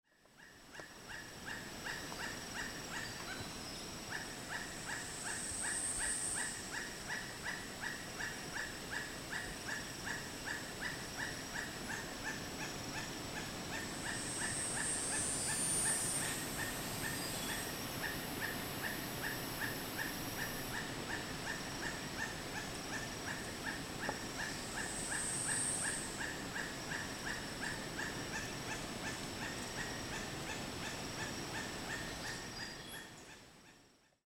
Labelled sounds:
Emerald Toucanet (Aulacorhynchus prasinus)
- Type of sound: call
- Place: Montaña La Estrechura o Crudeza, Guata, Olancho, Honduras
- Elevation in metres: 340
- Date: 2013-05-03 06:30